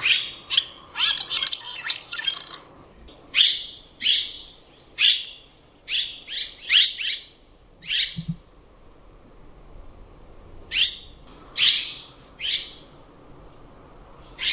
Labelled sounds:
Red-rumped Swallow (Cecropis daurica)